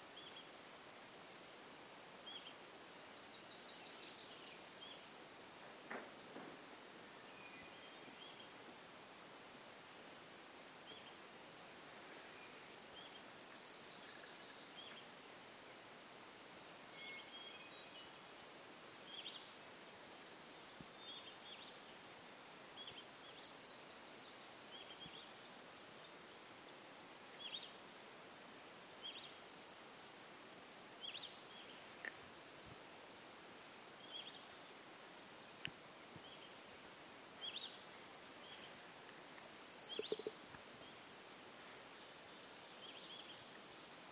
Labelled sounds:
Purple Finch (Haemorhous purpureus)
- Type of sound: song